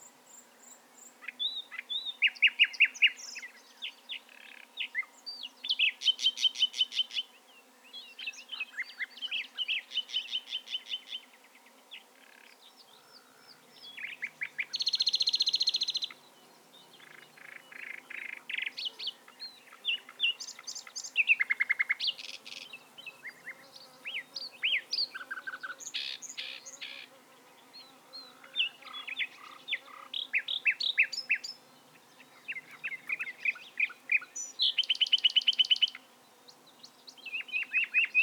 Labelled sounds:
Common Nightingale (Luscinia megarhynchos)
- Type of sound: song